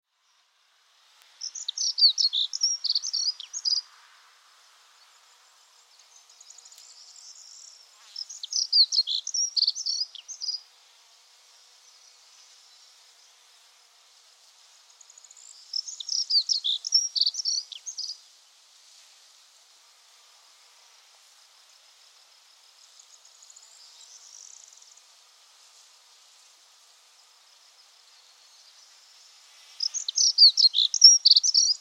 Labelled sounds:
Dunnock (Prunella modularis)
- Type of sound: song
- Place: Brañas de Xestoso, Silleda, Pontevedra, Galicia, Spain
- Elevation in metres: 700
- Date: 2022-06-17 17:30